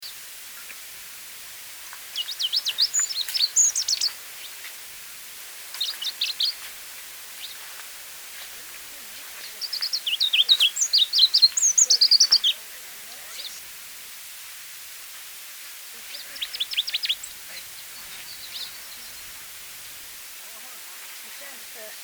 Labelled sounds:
Pallas's Leaf Warbler (Phylloscopus proregulus)
- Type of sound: song
- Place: [on route to Baga Bogt], Mongolia
- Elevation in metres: 1500
- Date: 2017-05-26 09:19
- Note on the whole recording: [not the exact location]